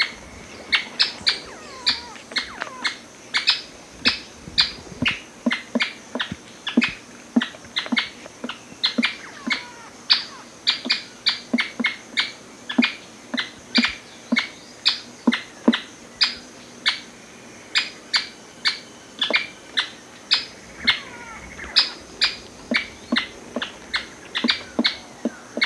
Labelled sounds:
Straight-billed Woodcreeper (Dendroplex picus)
- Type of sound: call